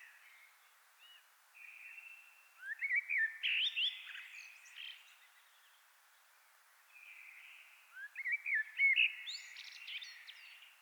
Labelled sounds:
Common Blackbird (Turdus merula)
- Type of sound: song